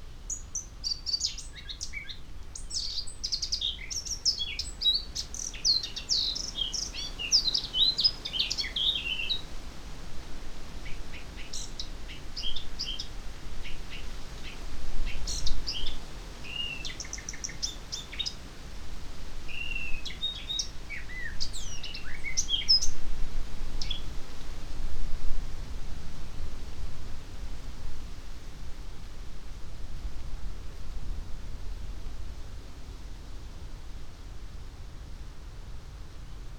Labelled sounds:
Eurasian Blackcap (Sylvia atricapilla)